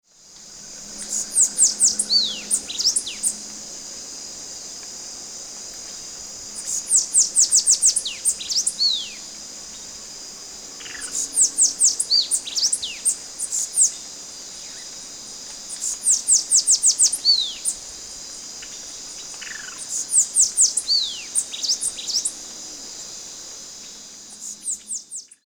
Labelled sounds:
Bananaquit (Coereba flaveola)
- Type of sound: song
- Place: Roura, auberge des orpailleurs, French Guiana
- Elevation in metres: 6
- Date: 2010-09-19